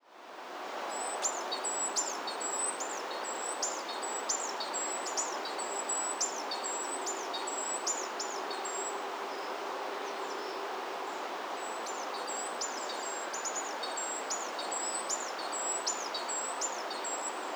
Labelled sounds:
Great Tit (Parus major)
- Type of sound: subsong
- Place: Gemeinde Schlins (near Schlins), Feldkirch, Vorarlberg, Austria
- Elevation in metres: 550
- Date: 2023-01-11 10:00